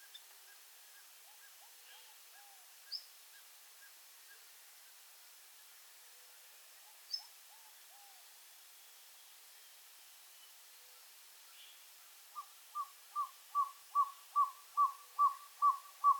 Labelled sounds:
Black-tailed Trogon (Trogon melanurus)
- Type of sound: song